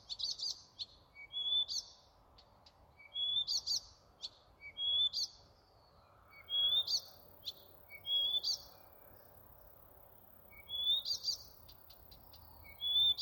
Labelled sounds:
Blyth's Reed Warbler (Acrocephalus dumetorum)
- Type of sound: song